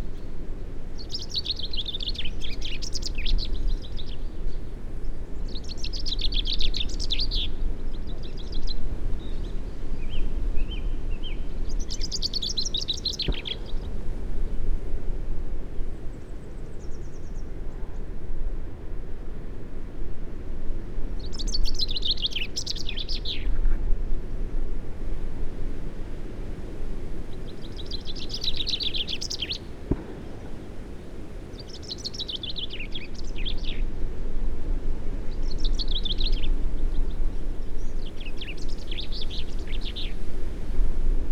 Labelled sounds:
Common Chaffinch (Fringilla coelebs)
- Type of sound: song